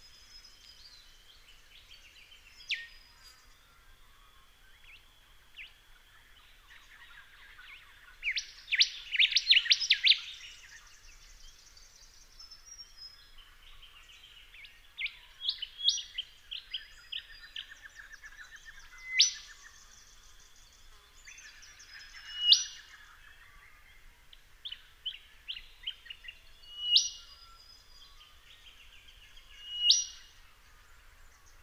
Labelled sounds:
Rufous Whistler (Pachycephala rufiventris)
- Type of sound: song